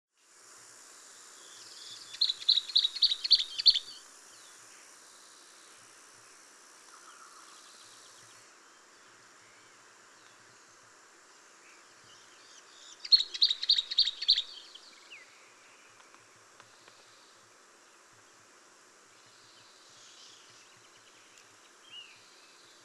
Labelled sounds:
Des Murs's Wiretail (Sylviorthorhynchus desmurii)
- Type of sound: song
- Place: Termas de Chillan, VIII Región, Chile
- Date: 2018-12-02 10:00